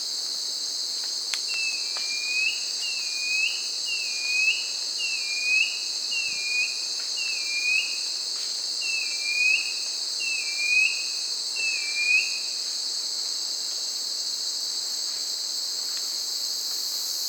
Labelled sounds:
Cinereous Mourner (Laniocera hypopyrra)
- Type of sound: song
- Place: Reserva Natural Palmarí, Rio Javarí, AM, Brazil
- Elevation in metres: 80
- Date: 2018-08-10 09:00